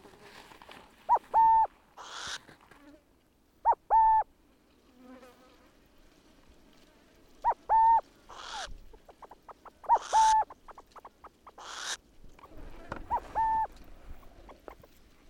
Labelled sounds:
Burrowing Owl (Athene cunicularia)
- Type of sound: song